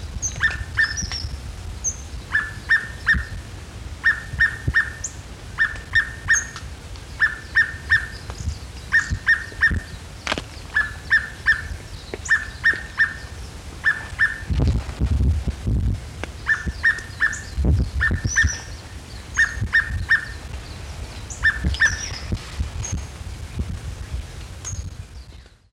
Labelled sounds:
Blackish Tapaculo (Scytalopus latrans)
- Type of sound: song